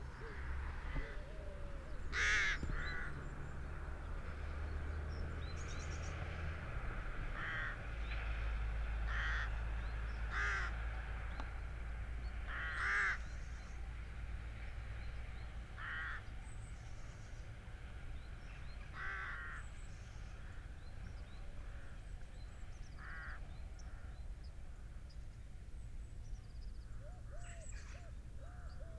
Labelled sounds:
Rook (Corvus frugilegus)
- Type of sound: call, flight call
- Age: adult
- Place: Ryedale District, (near Helperthorpe), North Yorkshire, England, United Kingdom
- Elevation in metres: 80
- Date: 2020-01-12 08:21
- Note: Rook call ... parabolic ... not filtered ... background